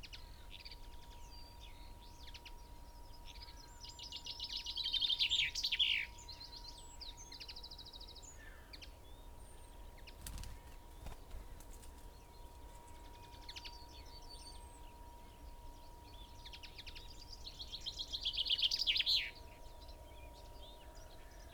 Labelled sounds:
Common Chaffinch (Fringilla coelebs)
- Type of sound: song